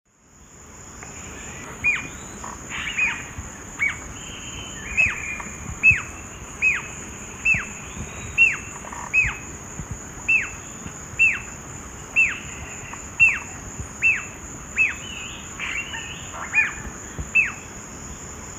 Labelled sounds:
Yellow-billed Jacamar (Galbula albirostris)
- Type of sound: call
- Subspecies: chalcocephala
- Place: Orellana: "Maxus" road km 37 (27 km SSE Pompeya), Ecuador
- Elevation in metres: 275
- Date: 1994-10-31